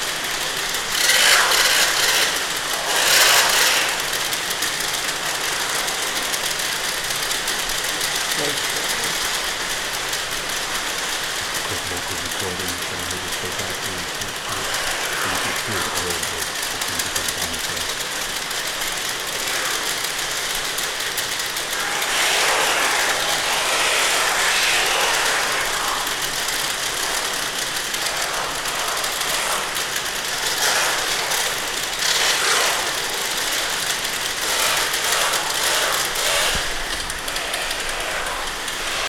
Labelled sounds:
Oilbird (Steatornis caripensis)
- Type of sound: echolocation clicks